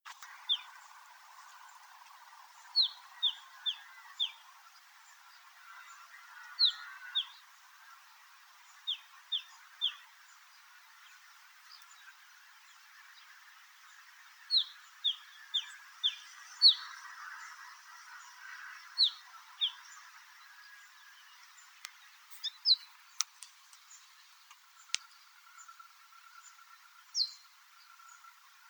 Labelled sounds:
Scarlet-chested Sunbird (Chalcomitra senegalensis)
- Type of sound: flight call, song
- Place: Maziwang'ombe_open_area_non-forest_NE-Pemba island, Tanzania
- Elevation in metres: 10
- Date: 2022-02-18
- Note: Song from perched bird and then fly away